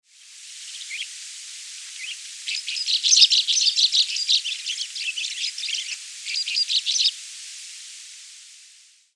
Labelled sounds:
Greater Yellow Finch (Sicalis auriventris)
- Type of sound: song
- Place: Farallones, Region Metropolitana, Chile
- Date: 2003-10-14